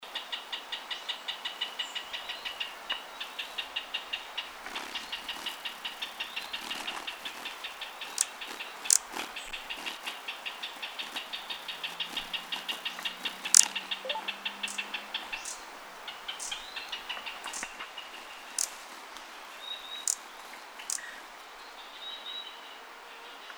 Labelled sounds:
Glittering-throated Emerald (Chionomesa fimbriata)
- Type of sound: canto
- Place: Mata do Pau Ferro, Areia-PB, Paraíba, Brazil
- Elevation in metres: 525
- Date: 2014-09-26 09:15
- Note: remarks:em voo; perch-height:1-2m; distance to observer:0.5-2m; habitat:Mata Atlântica; recorder:Sony PCM-M10; microphone:Sennheiser ME-066; volume setting:??; weather:Ensolarado